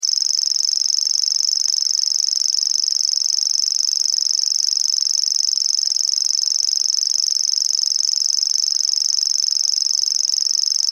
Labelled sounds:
Common Grasshopper Warbler (Locustella naevia)
- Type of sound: song
- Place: Vikeboe, Meland, Hordaland, Norway
- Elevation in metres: 15
- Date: 2011-05-12 02:45